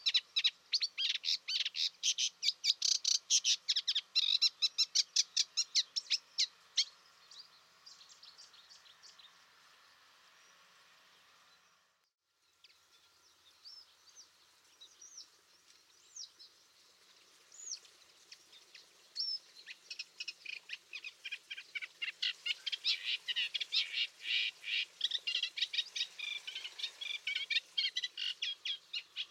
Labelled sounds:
Eurasian Reed Warbler (Acrocephalus scirpaceus)
- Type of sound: song